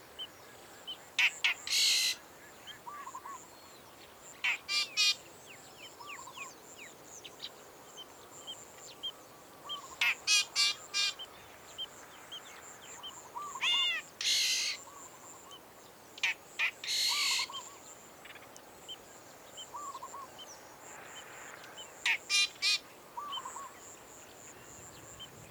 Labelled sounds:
Black Drongo (Dicrurus macrocercus)
- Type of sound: song